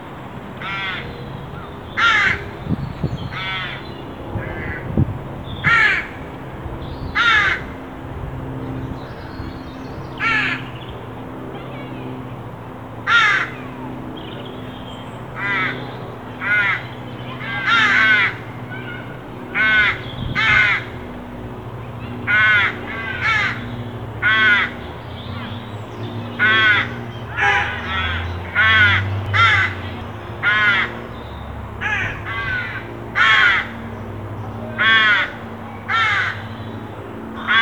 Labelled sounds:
Rook (Corvus frugilegus)